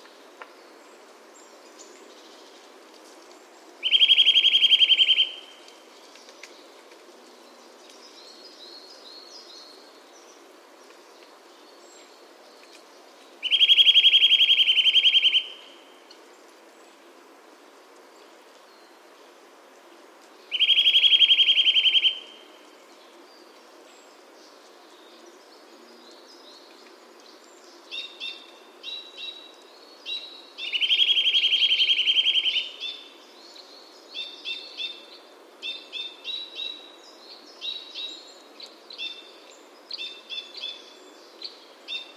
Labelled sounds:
Eurasian Nuthatch (Sitta europaea)
- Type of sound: song